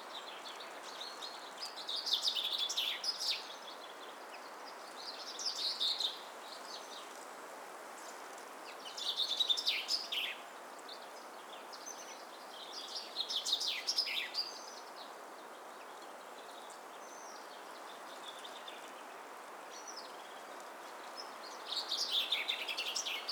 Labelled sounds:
Common Chaffinch (Fringilla coelebs)
- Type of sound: song